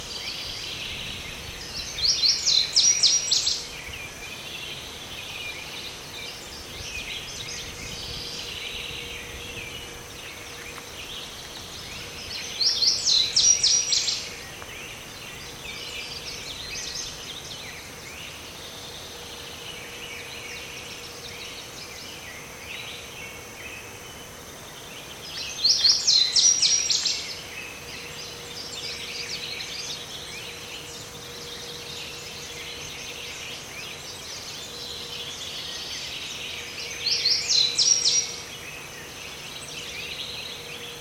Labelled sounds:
Indigo Bunting (Passerina cyanea)
- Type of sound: song
- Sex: male
- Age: adult
- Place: Miami Township (near North Bend), Hamilton County, Ohio, United States
- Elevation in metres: 140
- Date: 2023-07-19 09:08
- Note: Bird singing from edge of tributary of Great Miami River